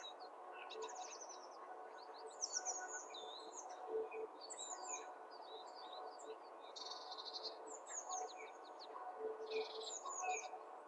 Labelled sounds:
Eurasian Blue Tit (Cyanistes caeruleus)
- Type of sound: call